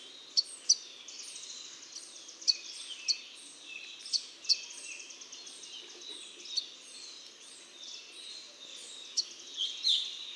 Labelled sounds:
Crimson-backed Sunbird (Leptocoma minima)
- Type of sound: call